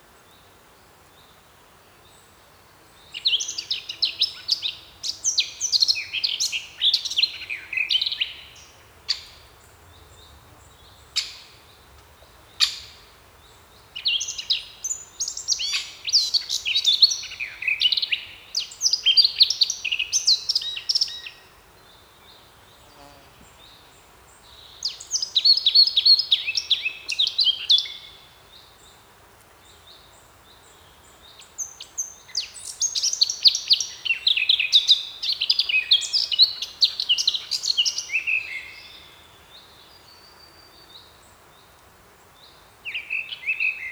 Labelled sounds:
Eurasian Blackcap (Sylvia atricapilla)
- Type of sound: song